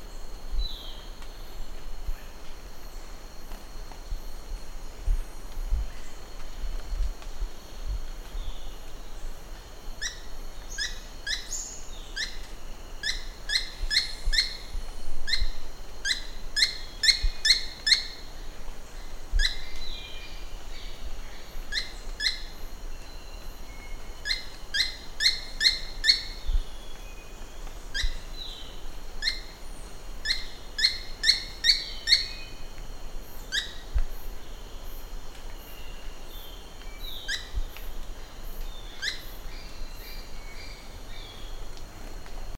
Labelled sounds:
Buff-throated Tody-Tyrant (Hemitriccus rufigularis)
- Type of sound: song